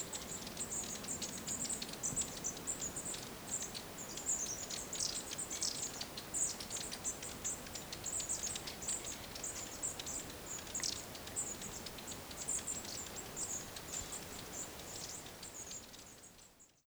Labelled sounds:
Long-tailed Tit (Aegithalos caudatus)